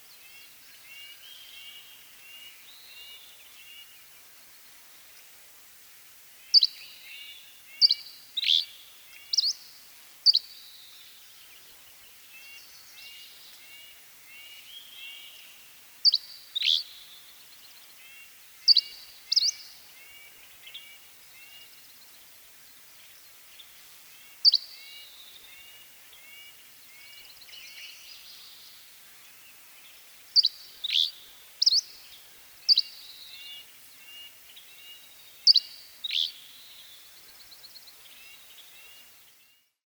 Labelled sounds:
American Dusky Flycatcher (Empidonax oberholseri)
- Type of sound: song